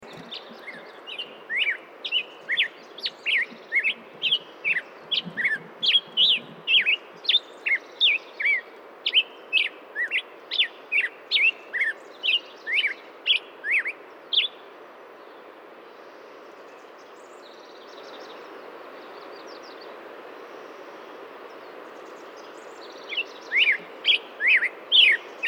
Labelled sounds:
Black-headed Grosbeak (Pheucticus melanocephalus)
- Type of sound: song
- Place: near Goat Mountain, Colusa County, California, United States
- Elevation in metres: 1400
- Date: 2020-06-15 06:43
- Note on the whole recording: same individual as previous recording